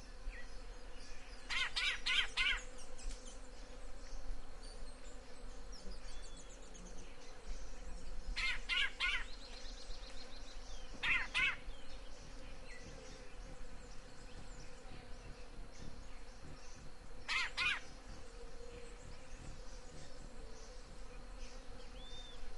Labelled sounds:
White-edged Oriole (Icterus graceannae)
- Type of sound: call